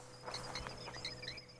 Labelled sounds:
Quailfinch (Ortygospiza atricollis)
- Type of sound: flight call
- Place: Kataba1 (near Guirio), Bignona, Région de Ziguinchor, Senegal
- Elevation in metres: 0
- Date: 2023-12-11 12:00
- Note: Even quite closed of the bird, the calls are not load. Two birds foraging on the dike.+12dB